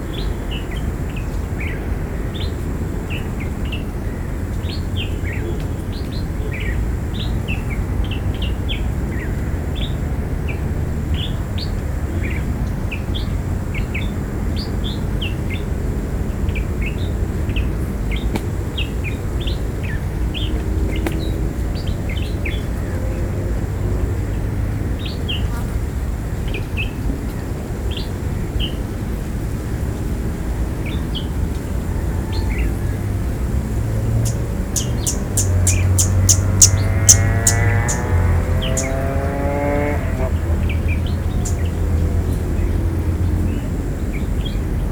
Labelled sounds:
Nilgiri Flowerpecker (Dicaeum concolor)
- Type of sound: song